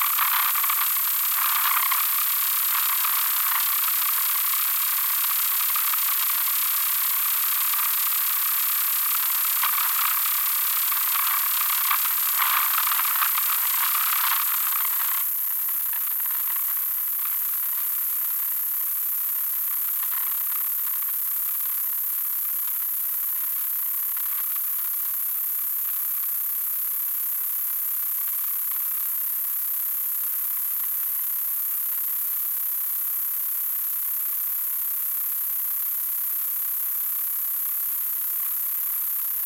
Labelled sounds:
Deracantha onos
- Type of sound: calling song